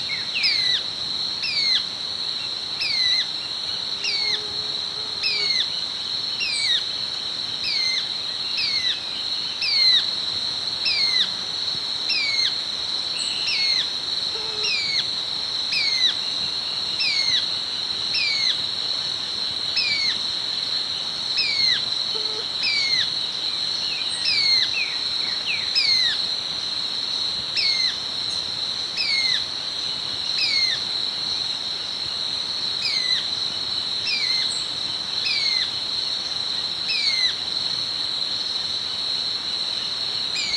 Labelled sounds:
Maranon Spinetail (Synallaxis maranonica)
- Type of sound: call
- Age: adult
- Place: Tamborapa, Cajamarca, Peru
- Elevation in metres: 500
- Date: 2013-08-01 09:00